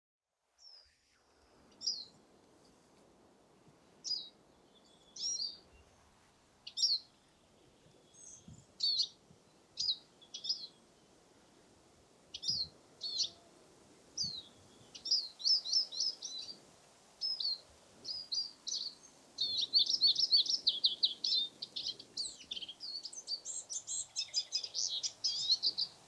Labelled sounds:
Eurasian Siskin (Spinus spinus)
- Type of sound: song
- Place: Stange, Hedmark, Norway
- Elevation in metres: 150
- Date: 2017-06-22 12:38